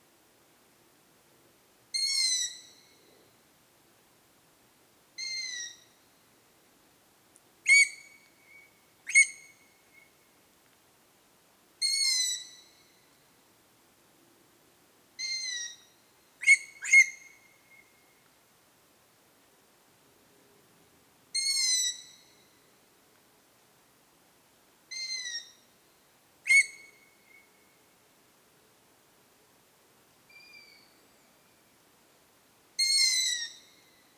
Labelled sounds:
Long-eared Owl (Asio otus)